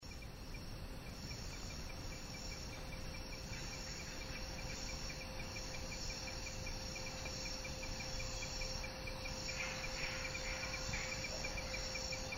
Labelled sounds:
Osteocephalus oophagus
- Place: Amazonas, Reserva Ducke, Brazil
- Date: 1985-11-23 21:30
- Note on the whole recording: ID by Hoogmoed: Osteocephalus oophagus